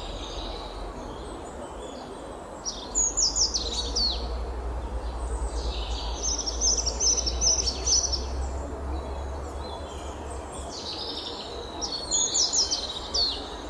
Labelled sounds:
European Crested Tit (Lophophanes cristatus)